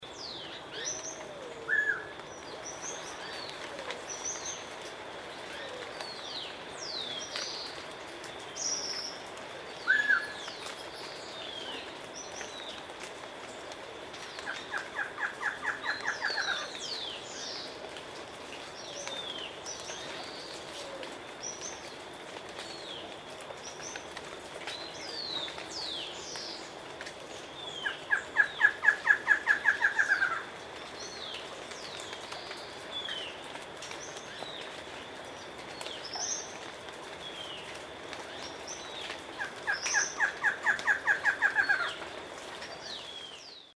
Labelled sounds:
Bar-crested Antshrike (Thamnophilus multistriatus)
- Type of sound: call, song
- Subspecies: brachyurus
- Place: SFF Otun-Quimbaya, Pereira, Risaralda, C Andes, Colombia
- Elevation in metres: 1875
- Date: 2012-04-26 13:50
- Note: Edge of secondary growth in grounds of lodge